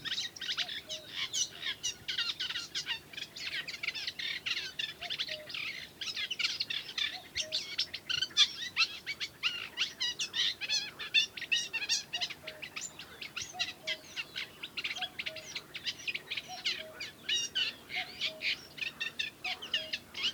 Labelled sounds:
Eurasian Reed Warbler (Acrocephalus scirpaceus)
- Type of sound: song